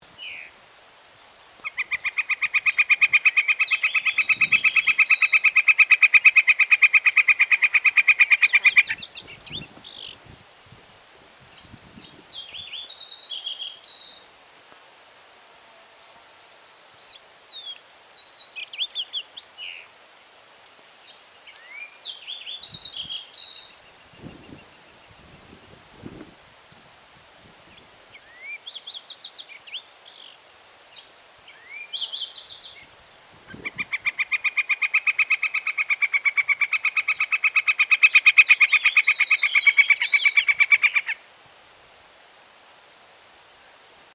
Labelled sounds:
Northern Flicker (Colaptes auratus)
- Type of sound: call
- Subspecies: red-shafted
- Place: Coleville, Mono County, California, United States
- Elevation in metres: 2500
- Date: 2018-06-20 09:30